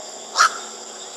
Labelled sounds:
Black-crowned Night Heron (Nycticorax nycticorax)
- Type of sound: flight call
- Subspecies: hoactli
- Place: CATIE campus, Turrialba, Costa Rica
- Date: 2010-03-10 17:03
- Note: Subspecies assumed by range